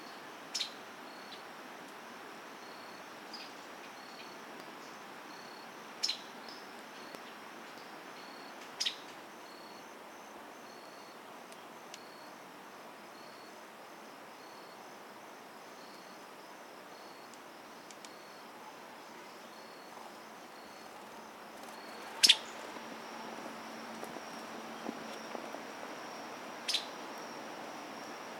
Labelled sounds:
Summer Tanager (Piranga rubra)
- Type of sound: call
- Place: El Salto, San Luis Potosi, Mexico
- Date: 2005-12-30 17:00